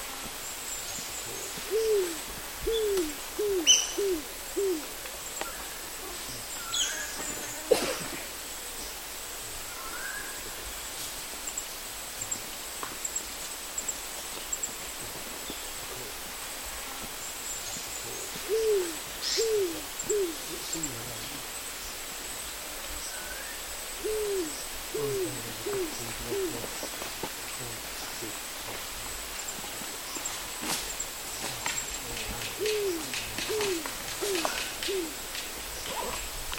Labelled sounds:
Pink-headed Imperial Pigeon (Ducula rosacea)
- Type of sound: call
- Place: Wetar Island, Indonesia
- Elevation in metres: 190
- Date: 2014-10-12 10:00